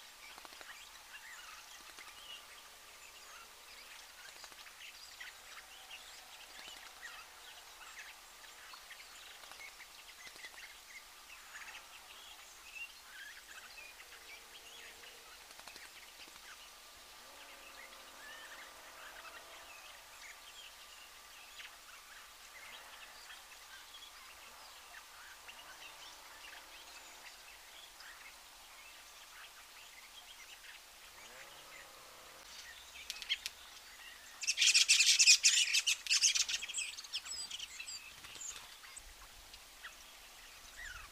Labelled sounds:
Redwing (Turdus iliacus)